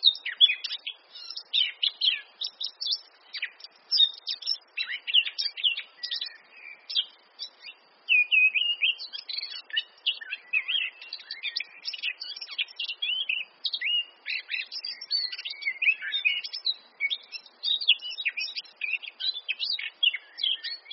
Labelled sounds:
Eurasian Blackcap (Sylvia atricapilla)
- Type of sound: song